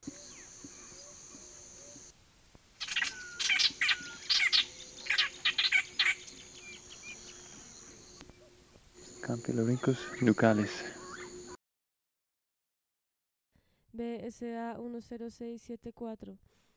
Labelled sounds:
Stripe-backed Wren (Campylorhynchus nuchalis)
- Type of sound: song
- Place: Arauca, Arauca, Caño Limón, Colombia
- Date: 1991-05-26